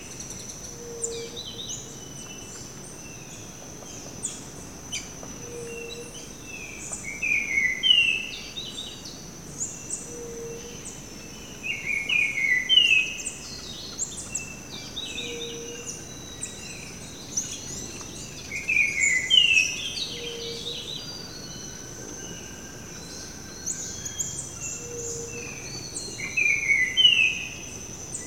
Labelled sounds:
Slate-colored Grosbeak (Saltator grossus)
- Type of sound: song